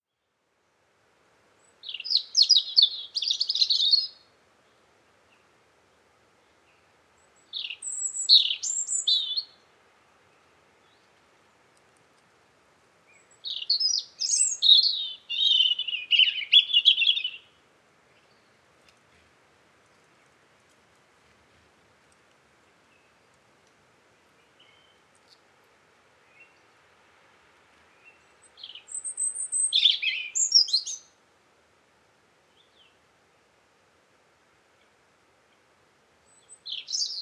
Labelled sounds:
European Robin (Erithacus rubecula)
- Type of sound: song
- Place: Kråkenvägen, Nordmaling Municipality, Västerbotten County, Sweden
- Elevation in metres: 10
- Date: 2022-05-08 20:30